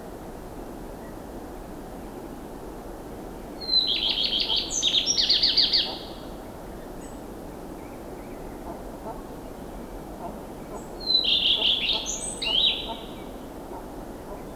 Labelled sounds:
Common Redstart (Phoenicurus phoenicurus)
- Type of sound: song